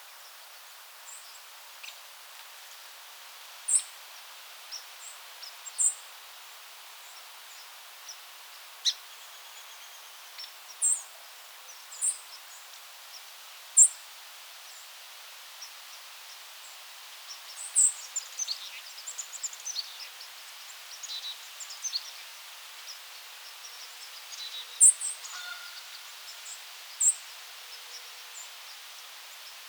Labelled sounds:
Red Fox Sparrow (Passerella iliaca)
- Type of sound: flight call